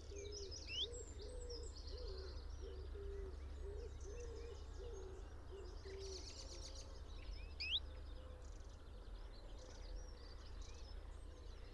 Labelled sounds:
Common Chiffchaff (Phylloscopus collybita)